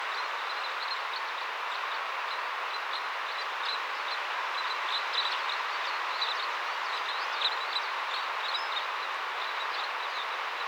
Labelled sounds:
Red Crossbill (Loxia curvirostra)
- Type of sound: call
- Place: Baikal Ringing Station, Tankhoy, Irkutsk, Russian Federation
- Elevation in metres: 440
- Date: 2018-05-18 05:58